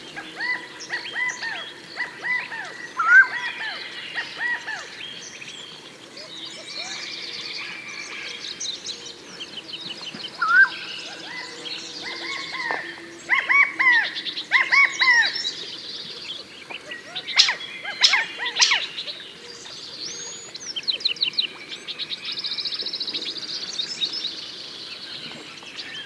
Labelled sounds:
Mountain Quail (Oreortyx pictus)
- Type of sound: call
- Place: Sand Creek Rd, Colusa County, California, United States
- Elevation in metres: 170
- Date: 2024-04-25 07:59
- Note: Both CA and Mountain Quail in this recording. This is one of a few places where the two regularly co-occur